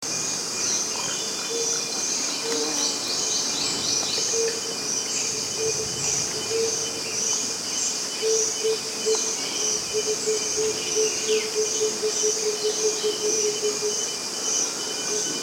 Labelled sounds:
Tambourine Dove (Turtur tympanistria)
- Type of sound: song
- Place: Ashanti Forest Region, Ghana
- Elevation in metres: 360
- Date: 2013-03-01 16:30